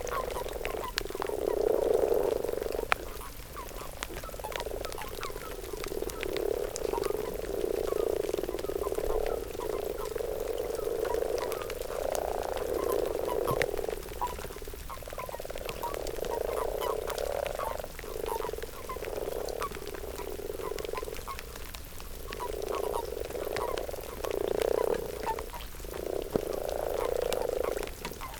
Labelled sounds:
Common Frog (Rana temporaria)
- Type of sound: advertisement call